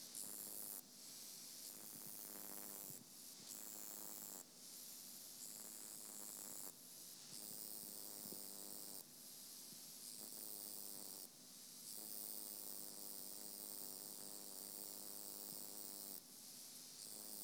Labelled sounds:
Roesel’s Bush-cricket (Roeseliana roeselii)
- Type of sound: calling song